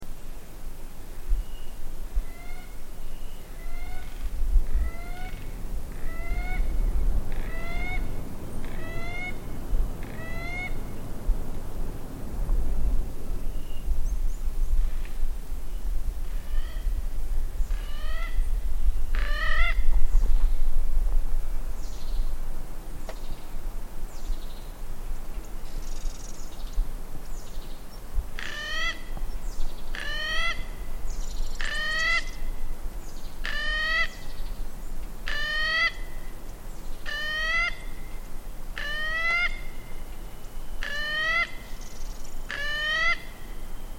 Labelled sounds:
Black-billed Mountain Toucan (Andigena nigrirostris)
- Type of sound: song
- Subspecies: spilorhynchus
- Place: La Sofia road, Sucumbios, Ecuador
- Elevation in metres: 2440
- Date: 2012-01-17 09:02